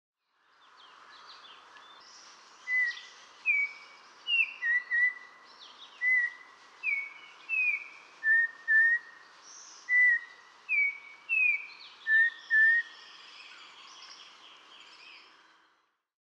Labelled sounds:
Yellow-backed Oriole (Icterus chrysater)
- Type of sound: song
- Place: Metropolitan Park, Panama city, Panama
- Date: 2015-03-08 06:00